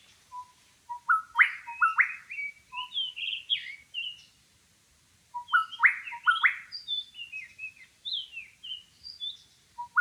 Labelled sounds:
Gorgeous Bushshrike (Telophorus viridis)
- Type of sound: song
- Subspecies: quartus
- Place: San Sebastian, Vilanculos, Inhambane Province, Mozambique
- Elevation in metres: 20
- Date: 2021-05-14 08:15